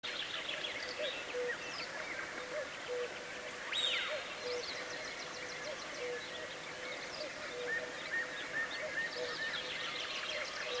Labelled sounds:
Eurasian Wigeon (Mareca penelope)
- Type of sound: call
- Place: Malyi Ermuchash, Kilemarskiy Rayon, Mari El Republic, Russian Federation
- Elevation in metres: 90
- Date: 2023-05-21 03:30